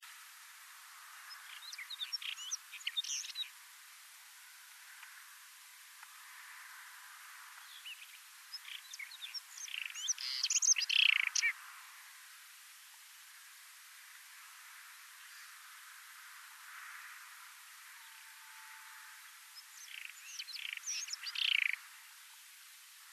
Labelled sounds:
White-throated Robin (Irania gutturalis)
- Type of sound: song
- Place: Parvar, Mahdishahr, Mazandaran Province, Iran
- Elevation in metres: 1900
- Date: 2019-05-02 13:30